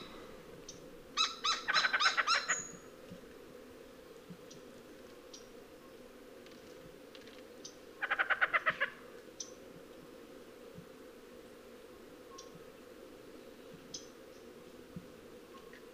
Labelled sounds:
Elegant Trogon (Trogon elegans)
- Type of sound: call